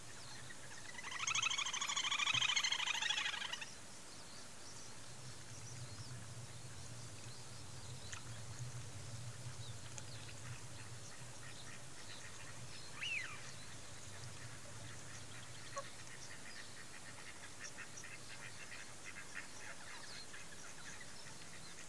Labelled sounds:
Little Grebe (Tachybaptus ruficollis)
- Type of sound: song
- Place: Rossa, Cork, County Cork, Ireland
- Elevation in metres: 90
- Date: 2022-05-03 02:30
- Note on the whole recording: sm micro